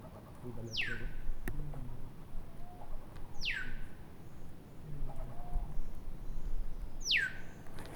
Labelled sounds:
Lafresnaye's Vanga (Xenopirostris xenopirostris)
- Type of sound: call
- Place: Ifaty, Toliara II, Toliara Province, Madagascar
- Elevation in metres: 30
- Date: 2018-10-23 09:09